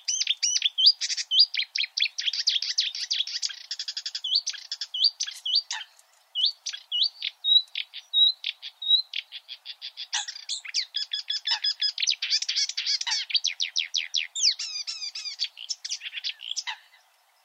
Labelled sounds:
Marsh Warbler (Acrocephalus palustris)
- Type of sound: song